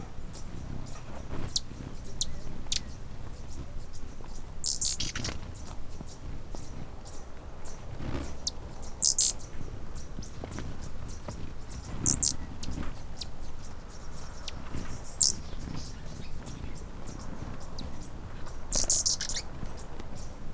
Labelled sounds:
Sparkling Violetear (Colibri coruscans)
- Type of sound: call, song
- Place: Papallacta pass, Pichincha, Ecuador
- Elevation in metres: 3500
- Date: 2023-11-20 08:00